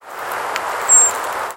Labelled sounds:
Pallas's Rosefinch (Carpodacus roseus)
- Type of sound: call, flight call
- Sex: male
- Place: West Daejeon, South Korea
- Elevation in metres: 60
- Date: 2013-03-02 10:00
- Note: Call of subadult male on the ground near riverbank. Recording filtered